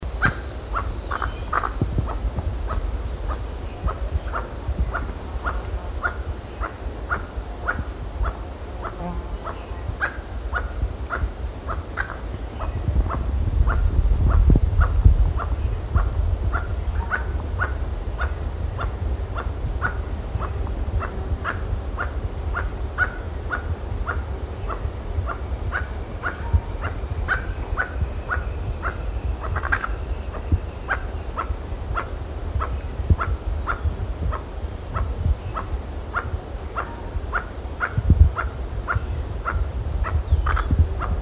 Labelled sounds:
Black-throated Toucanet (Aulacorhynchus atrogularis)
- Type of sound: song
- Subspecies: cyanolaemus
- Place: Zamora-Chinchipe: near Panguri, Ecuador
- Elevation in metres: 1800
- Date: 2006-09-24 08:05